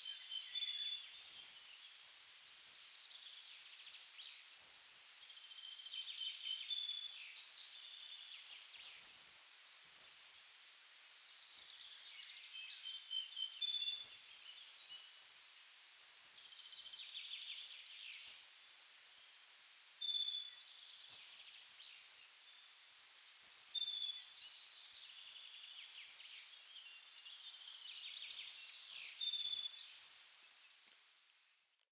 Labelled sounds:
Ortolan Bunting (Emberiza hortulana)
- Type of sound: song